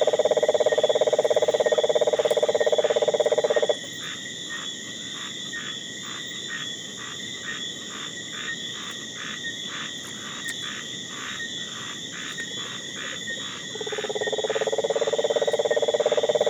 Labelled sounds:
Marine Toad (Rhinella marina)
- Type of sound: advertisement call